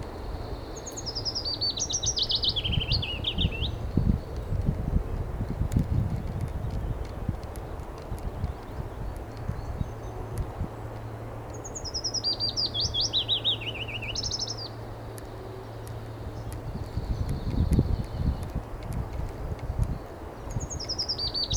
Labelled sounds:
Willow Warbler (Phylloscopus trochilus)
- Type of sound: song